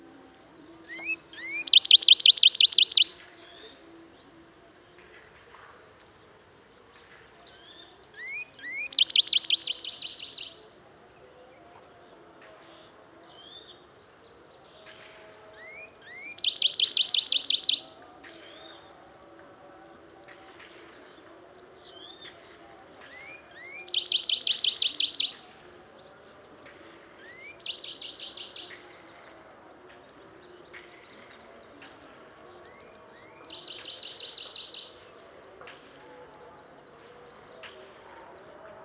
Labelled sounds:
Cinnamon Bracken Warbler (Bradypterus cinnamomeus)
- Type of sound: song
- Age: adult
- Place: Addis Ababa, Ethiopia
- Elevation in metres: 2300
- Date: 2023-05-04 09:00